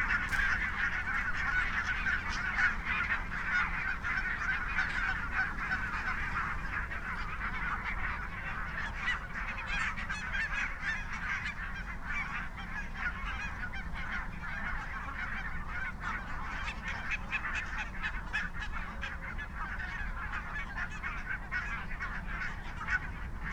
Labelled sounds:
Barnacle Goose (Branta leucopsis)